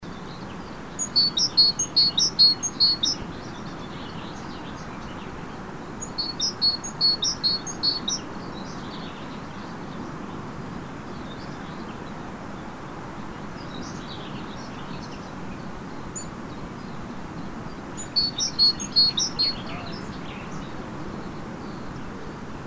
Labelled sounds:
Great Tit (Parus major)
- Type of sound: song
- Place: Korshavn, Denmark
- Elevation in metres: 4
- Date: 2019-05-11 07:07